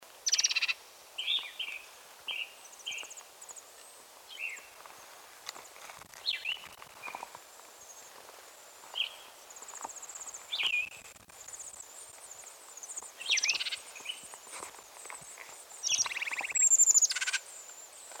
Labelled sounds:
Juniper Titmouse (Baeolophus ridgwayi)
- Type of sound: call
- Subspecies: zaleptus
- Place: Westgard Pass, White Mountains, Inyo, California, United States
- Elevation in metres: 2400
- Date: 1995-06-02